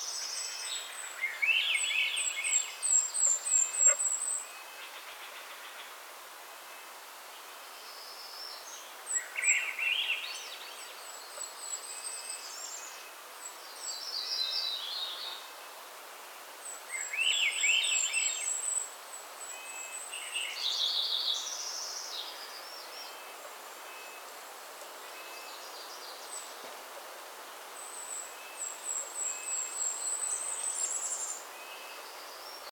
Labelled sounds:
Golden-crowned Kinglet (Regulus satrapa)
- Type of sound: song